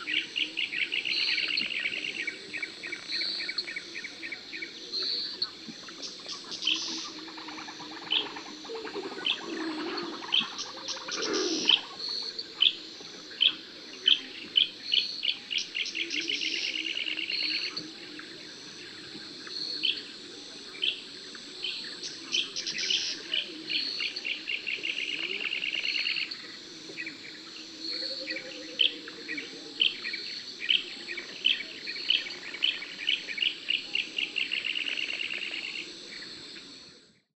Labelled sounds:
White-winged Swamp Warbler (Bradypterus carpalis)
- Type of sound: song